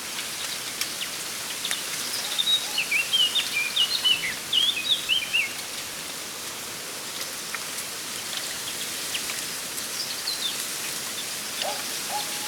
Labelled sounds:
Eurasian Blackcap (Sylvia atricapilla)
- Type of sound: song